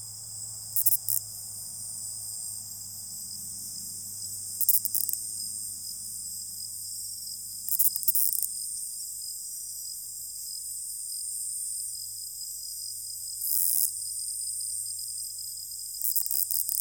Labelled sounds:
Pacific Ducetia (Ducetia japonica)
- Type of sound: calling song